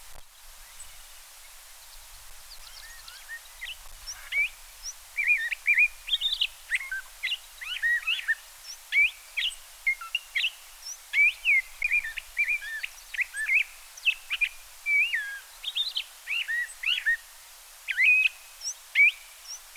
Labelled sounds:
LeConte's Thrasher (Toxostoma lecontei)
- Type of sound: song